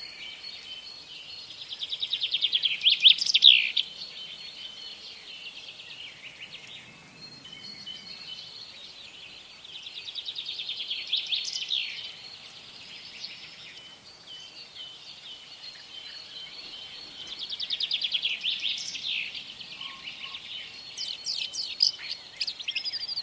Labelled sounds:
Red-backed Shrike (Lanius collurio)